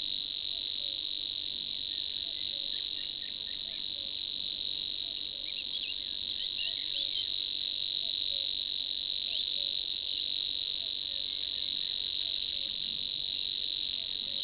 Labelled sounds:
Savi's Warbler (Locustella luscinioides)
- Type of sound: song